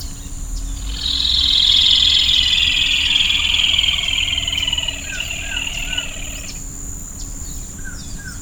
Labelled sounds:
White-throated Crake (Laterallus albigularis)
- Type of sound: song
- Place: Gamboa, Colon province, Panama
- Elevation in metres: 30
- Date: 2017-12-07 06:36
- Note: Singing unseen from thick, tall grasses only about 4 m from me. I never even saw the grasses move. May have been the same bird as in XC395823